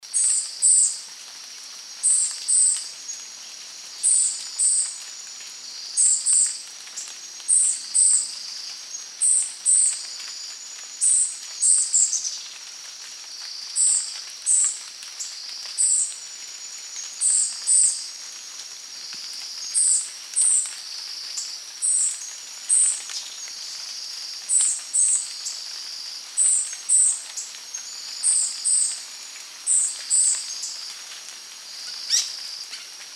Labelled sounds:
Buzzing Flowerpecker (Dicaeum hypoleucum)
- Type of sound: call
- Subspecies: pontifex
- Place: Near waterfall trail, Samar National Park, Eastern Visayas, Philippines
- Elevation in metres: 190
- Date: 2020-02-19 14:07